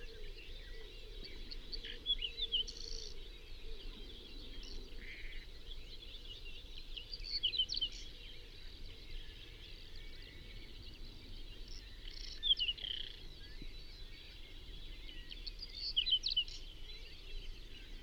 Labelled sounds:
Whinchat (Saxicola rubetra)
- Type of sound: song